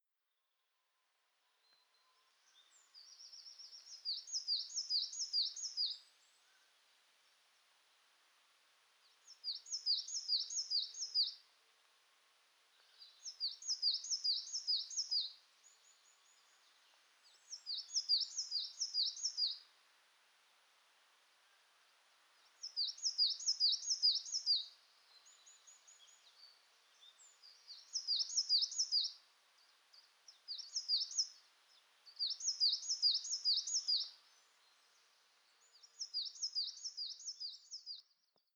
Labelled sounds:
Coal Tit (Periparus ater)
- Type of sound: song
- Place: Emst, Epe, Gelderland, Netherlands
- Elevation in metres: 30
- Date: 2017-03-29 08:31